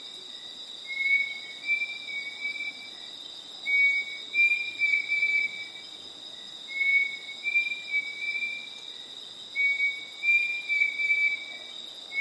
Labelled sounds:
Pavonine Cuckoo (Dromococcyx pavoninus)
- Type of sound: song